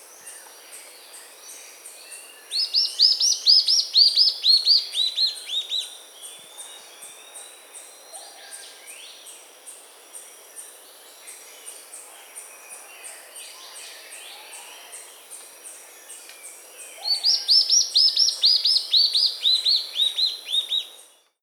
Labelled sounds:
Spot-backed Antbird (Hylophylax naevius)
- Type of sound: song